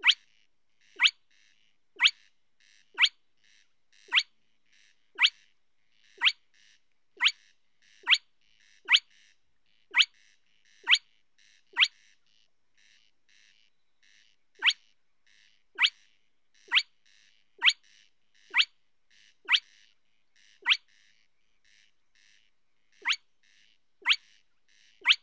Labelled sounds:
Spotted Crake (Porzana porzana)
- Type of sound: song